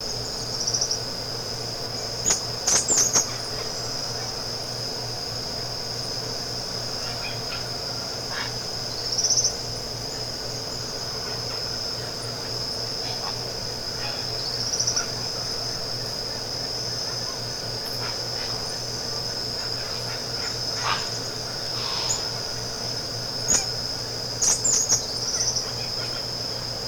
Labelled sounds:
Cattle Tyrant (Machetornis rixosa)
- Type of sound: song
- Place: Apure, Hato el Cedral, Venezuela
- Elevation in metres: 80
- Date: 1992-11-01